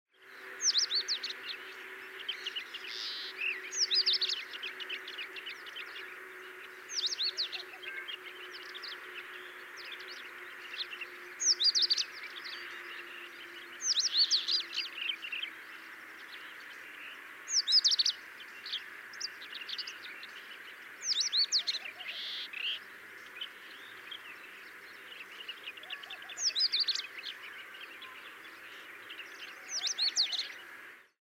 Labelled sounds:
Indian Robin (Copsychus fulicatus)
- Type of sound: song
- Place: Keoladeo National Park, Bharatpur, Rajasthan, India
- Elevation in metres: 170
- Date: 2019-02-19 07:30